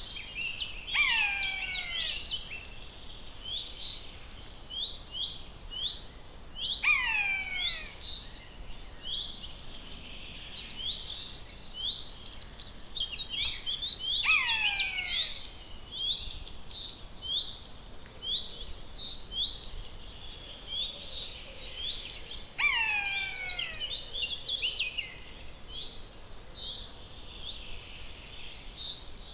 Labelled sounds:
Common Buzzard (Buteo buteo)
- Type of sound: call